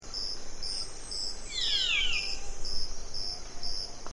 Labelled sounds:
Band-tailed Manakin (Pipra fasciicauda)
- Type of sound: song
- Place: Manu Learning Center, Madre de Dios, Peru
- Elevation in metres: 500
- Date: 2011-06-17 06:53
- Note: the spacey downslurred notes